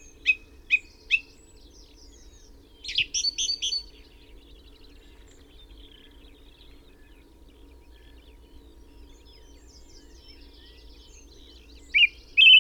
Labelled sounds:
Song Thrush (Turdus philomelos)
- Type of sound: song